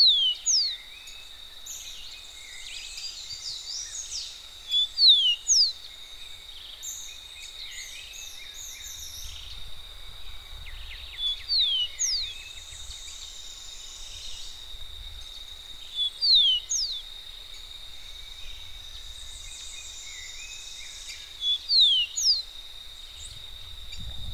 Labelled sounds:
Rufous-collared Sparrow (Zonotrichia capensis)
- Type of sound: song